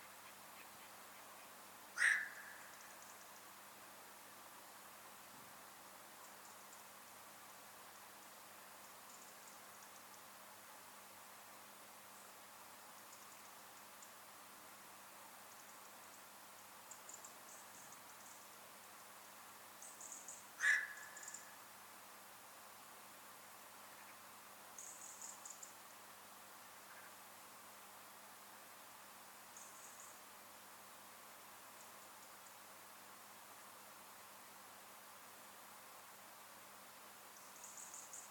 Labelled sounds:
Black-crowned Night Heron (Nycticorax nycticorax)
- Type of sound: call